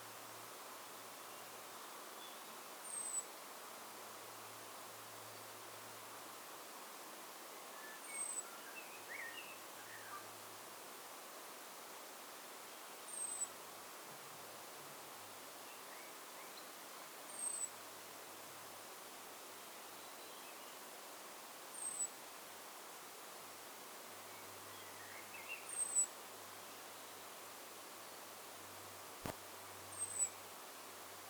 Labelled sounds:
European Robin (Erithacus rubecula)
- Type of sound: call